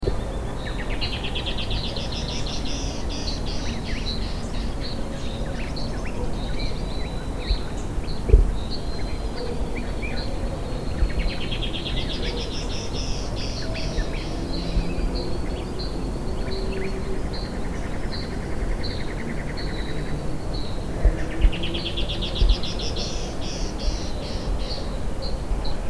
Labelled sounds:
Canyon Wren (Catherpes mexicanus)
- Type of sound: song
- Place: San Miguel de Allende, Jardin Botanico, Mexico
- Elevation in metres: 1900
- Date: 2013-03-24 09:00
- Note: start its song by Buff-collared Nightjar mimicry